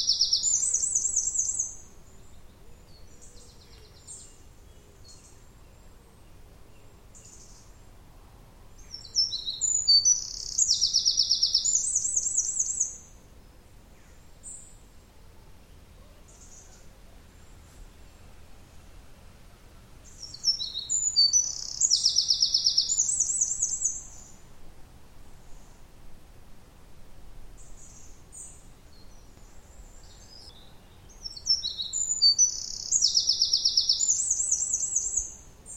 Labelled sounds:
Eurasian Wren (Troglodytes troglodytes)
- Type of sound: song